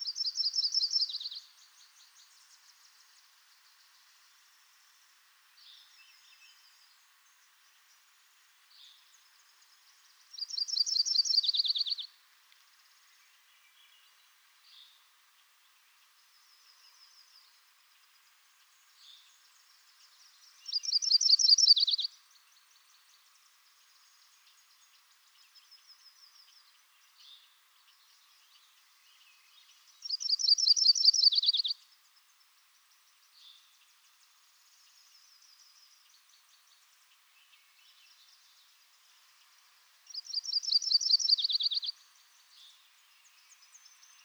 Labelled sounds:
Myrtle Warbler (Setophaga coronata)
- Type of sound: song